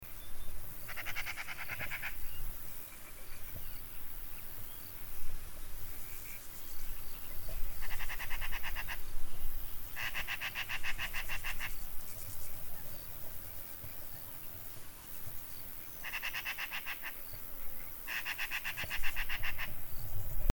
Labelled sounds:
Eurasian Magpie (Pica pica)
- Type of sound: call
- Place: Topar lakes, Topar, Almaty Province, Kazakhstan
- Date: 2008-06-19